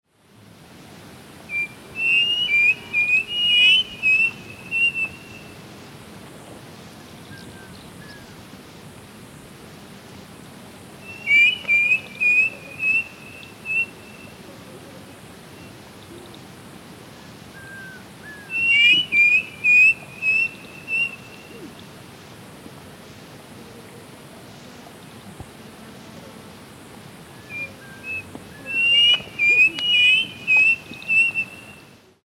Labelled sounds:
Striped Cuckoo (Tapera naevia)
- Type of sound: call, duet
- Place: Azuay: Cebadillas 8 km SSE Pucará, Ecuador
- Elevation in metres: 2000
- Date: 1998-11-21 10:03